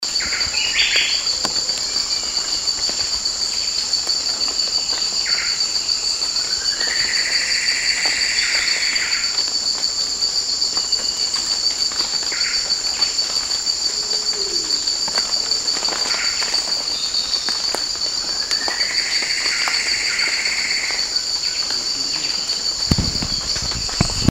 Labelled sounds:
Plumbeous Antbird (Myrmelastes hyperythrus)
- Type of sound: song
- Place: Allpahuayo Mishana National Reserve, Loreto, Peru
- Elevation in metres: 100
- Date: 2008-11-28 10:00